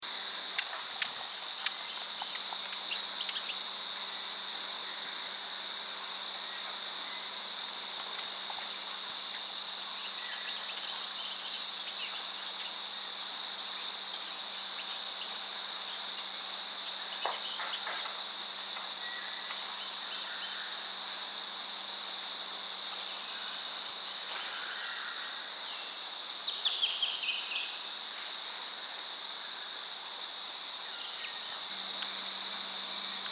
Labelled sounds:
Uluguru Violet-backed Sunbird (Anthreptes neglectus)
- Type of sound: call, song
- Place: Amani Mountain Reserve, Tanga, Tanzania
- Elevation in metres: 1100
- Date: 2017-10-16 14:13